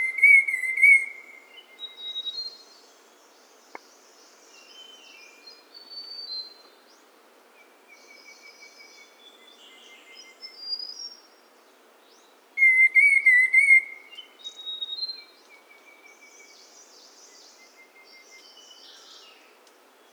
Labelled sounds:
Cachar Wedge-billed Babbler (Stachyris roberti)
- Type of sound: song